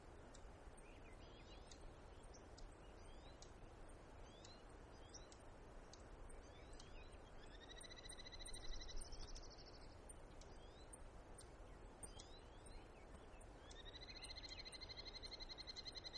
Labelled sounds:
Merlin (Falco columbarius)
- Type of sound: call
- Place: Walker Lake Swan Island, Alaska, United States
- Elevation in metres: 218
- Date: 2014-06-18